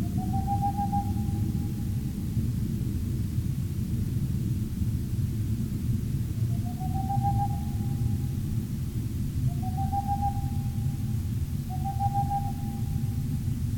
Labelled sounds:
Boreal Owl (Aegolius funereus)
- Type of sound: song